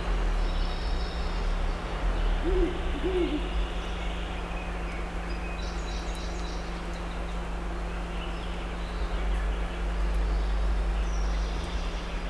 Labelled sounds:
Ural Owl (Strix uralensis)